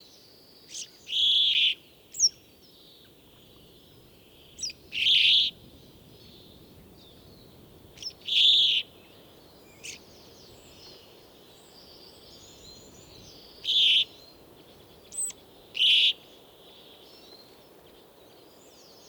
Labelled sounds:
Brambling (Fringilla montifringilla)
- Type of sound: song
- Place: Kielder Forest, Northumberland, England, United Kingdom
- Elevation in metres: 200
- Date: 2003-04-05 10:00